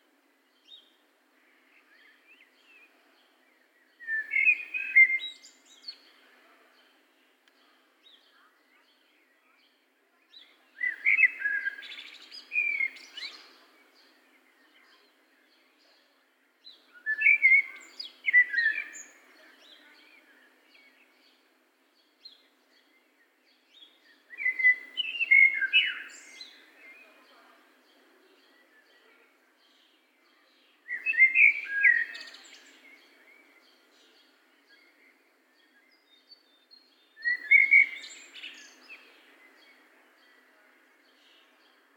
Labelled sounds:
Common Blackbird (Turdus merula)